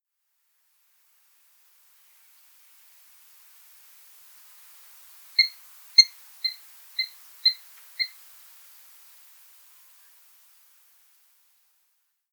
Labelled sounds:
Little Grebe (Tachybaptus ruficollis)
- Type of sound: flight call, nocturnal flight call
- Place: Arnhem, Arnhem, Gelderland, Netherlands
- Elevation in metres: 10
- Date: 2019-06-28 02:23
- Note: teep-teep-call